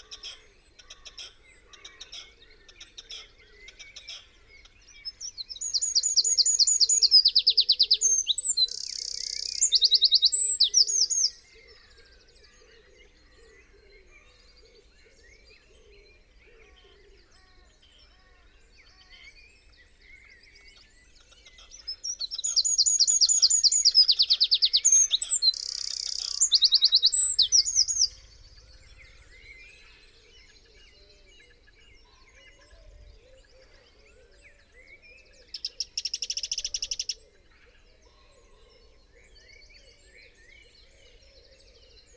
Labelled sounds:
Eurasian Wren (Troglodytes troglodytes)
- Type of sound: song